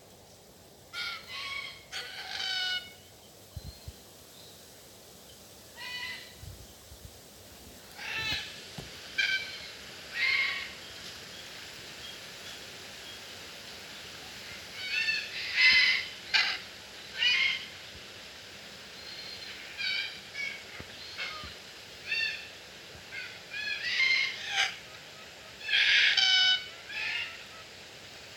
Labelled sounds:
Red-tailed Black Cockatoo (Calyptorhynchus banksii)
- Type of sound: call
- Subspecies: macrorhynchus
- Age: adult
- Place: Moth Block (Casuarina Coastal Reserve Land Care Group) (near Tiwi), Darwin Municipality, Northern Territory, Australia
- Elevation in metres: 10
- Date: 2022-04-24 14:59
- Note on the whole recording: calls from flock resting in low trees next to mangroves